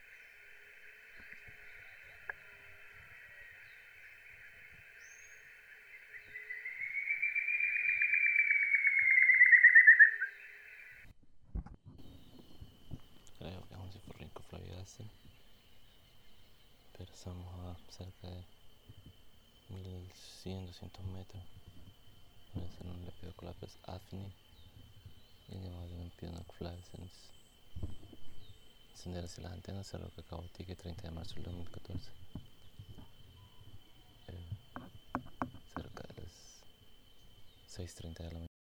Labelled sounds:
Ivory-billed Woodcreeper (Xiphorhynchus flavigaster)
- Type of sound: song